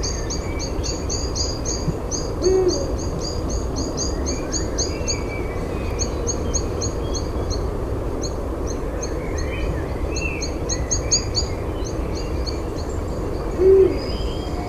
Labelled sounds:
Eurasian Eagle-Owl (Bubo bubo)
- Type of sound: song